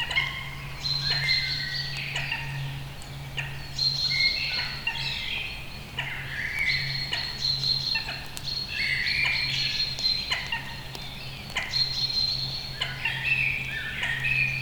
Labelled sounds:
Northern Goshawk (Accipiter gentilis)
- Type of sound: call